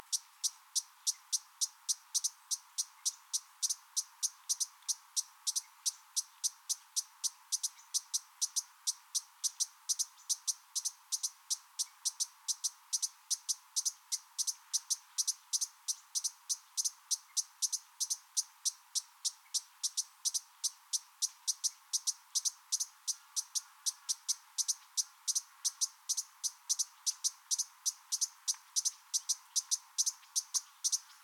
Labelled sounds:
Dusky Hummingbird (Phaeoptila sordida)
- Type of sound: call
- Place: Monte Alban, Oaxaca, Mexico
- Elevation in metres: 700
- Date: 2006-01-05 9:30
- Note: Alarm call? Bird seemed agitated by my presence